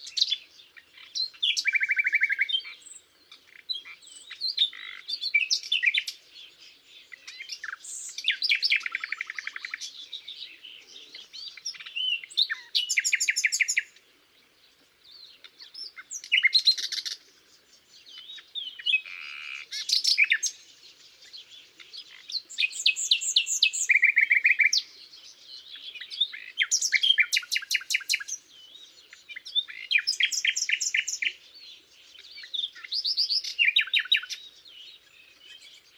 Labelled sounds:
Common Nightingale (Luscinia megarhynchos)
- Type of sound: song